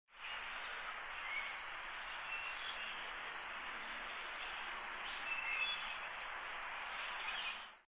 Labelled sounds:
American Redstart (Setophaga ruticilla)